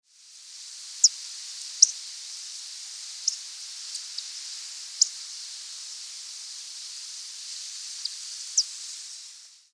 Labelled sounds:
Grey-flanked Cinclodes (Cinclodes oustaleti)
- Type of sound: call
- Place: Punta de Tralca, San Antonio, V Region, Chile
- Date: 2001-07-22